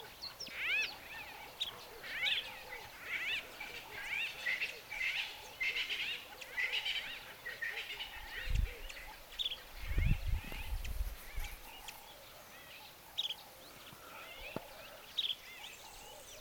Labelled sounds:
White-fronted Bee-eater (Merops bullockoides)
- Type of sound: call
- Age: adult
- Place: Picnic site 5, Soetdoring NR, Free State, South Africa
- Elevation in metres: 1300
- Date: 2021-04-11 08:00